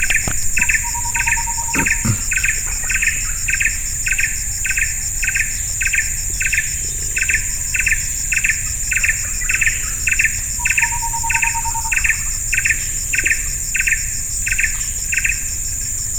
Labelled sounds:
Blue-eared Barbet (Psilopogon duvaucelii)
- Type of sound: call
- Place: Kuala Balai Peatswamp, Brunei
- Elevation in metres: 10
- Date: 2019-03-26 08:30